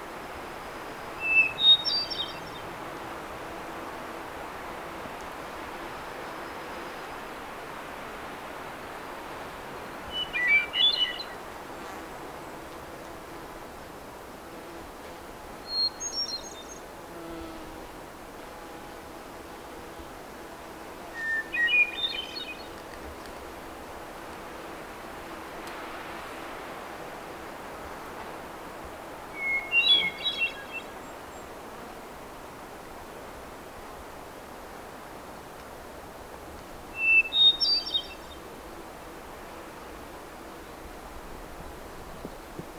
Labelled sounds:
Hermit Thrush (Catharus guttatus)
- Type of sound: song